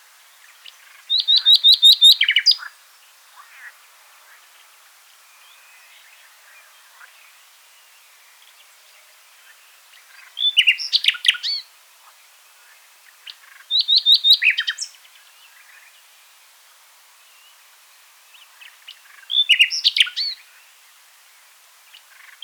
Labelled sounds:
Common Nightingale (Luscinia megarhynchos)
- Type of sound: song